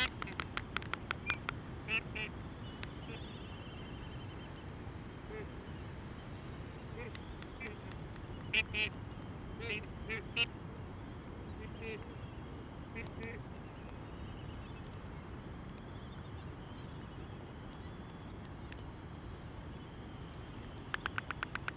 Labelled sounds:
Black-footed Albatross (Phoebastria nigripes)
- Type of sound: call